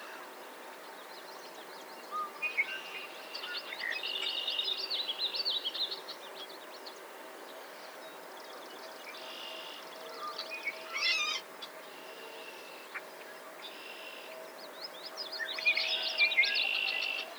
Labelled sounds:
Virginia Rail (Rallus limicola)
- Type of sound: call